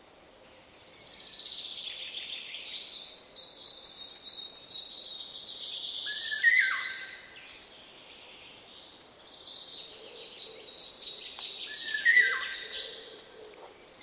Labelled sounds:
Eurasian Golden Oriole (Oriolus oriolus)
- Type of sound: song